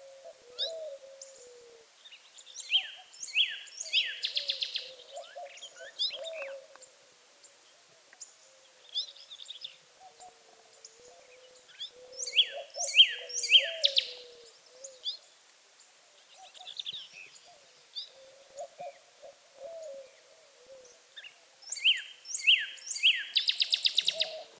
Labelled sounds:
Northern Cardinal (Cardinalis cardinalis)
- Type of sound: song